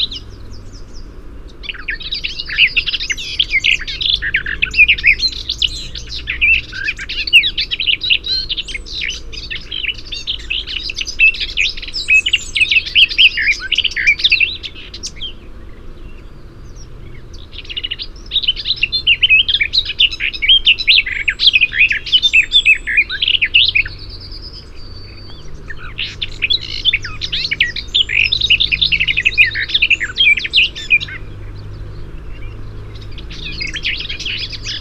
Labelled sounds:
Garden Warbler (Sylvia borin)
- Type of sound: song